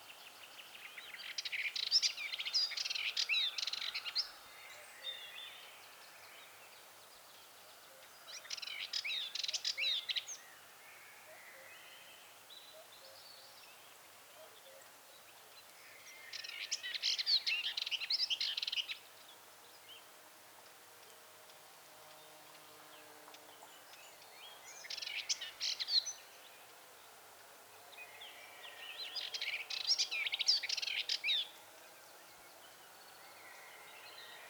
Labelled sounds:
Sardinian Warbler (Curruca melanocephala)
- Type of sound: song